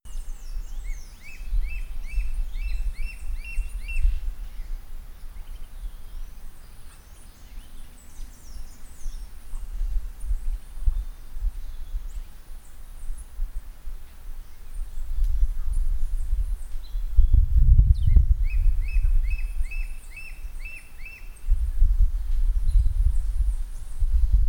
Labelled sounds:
Ornate Hawk-Eagle (Spizaetus ornatus)
- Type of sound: song
- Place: San Francisco Nature Reserve, Torti, Panama
- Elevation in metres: 320
- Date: 2017-06-06 10:17